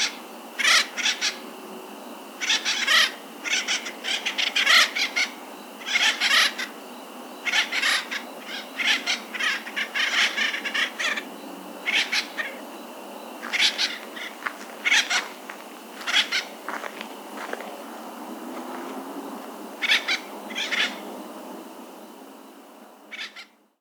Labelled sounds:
Acorn Woodpecker (Melanerpes formicivorus)
- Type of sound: call